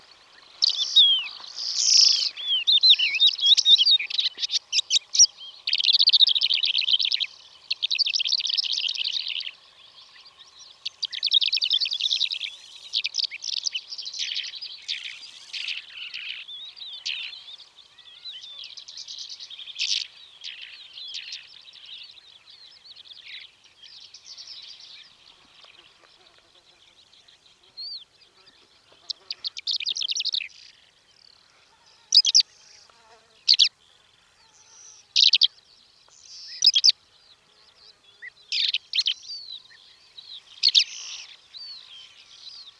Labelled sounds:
Mediterranean Short-toed Lark (Alaudala rufescens)
- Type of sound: song
- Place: Campo de Belchite (near Codo), Zaragoza, Aragon, Spain
- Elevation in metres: 260
- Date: 2022-05-18 06:00